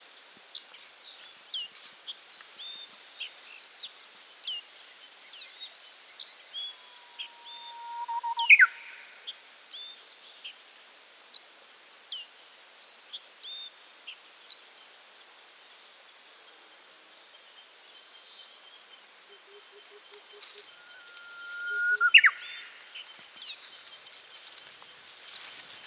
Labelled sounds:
Black-faced Bunting (Emberiza spodocephala)
- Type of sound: song
- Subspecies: personata
- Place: Erimo-chō, Hokkaidō, Japan
- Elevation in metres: 30
- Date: 2015-07-04 11:00
- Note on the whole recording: Thanks to Anon Torimi fo the ID of Oriental cuckoo